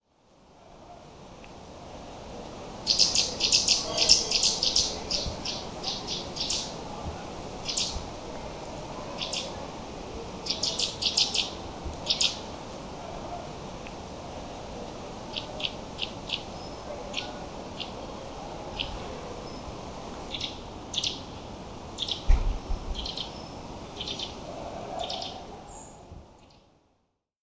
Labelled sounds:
Eurasian Nuthatch (Sitta europaea)
- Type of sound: call
- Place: Accettura, Province of Matera, Basilicata, Italy
- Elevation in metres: 1000
- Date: 2023-08-11 17:03